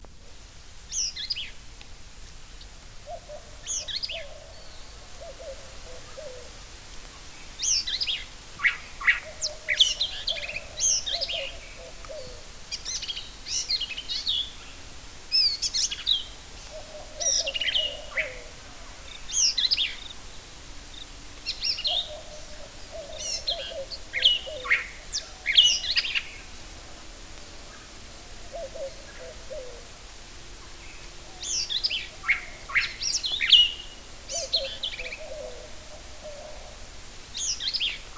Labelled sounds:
Dwarf Vireo (Vireo nelsoni)
- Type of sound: song
- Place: Teotitlan, Oaxaca 1500 -, Mexico
- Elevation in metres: 1600
- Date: 2001-03-12 08:00